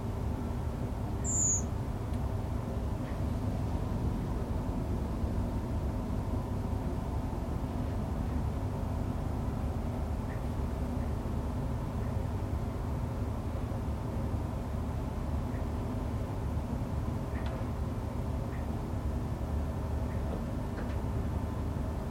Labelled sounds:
Redwing (Turdus iliacus)
- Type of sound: call